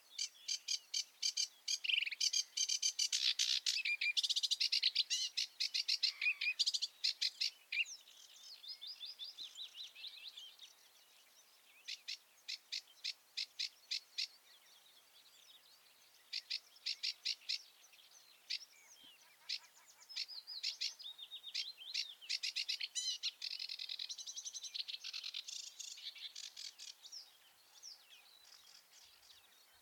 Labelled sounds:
Sedge Warbler (Acrocephalus schoenobaenus)
- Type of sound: song